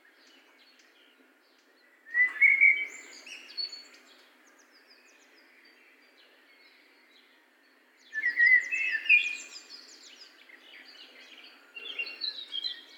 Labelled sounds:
Common Blackbird (Turdus merula)
- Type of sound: song